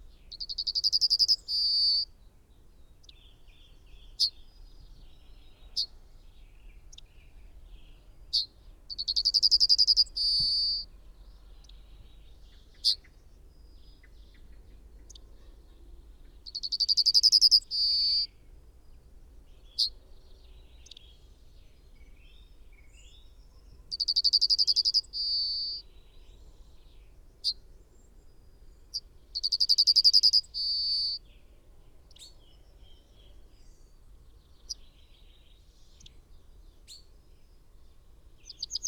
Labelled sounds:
Yellowhammer (Emberiza citrinella)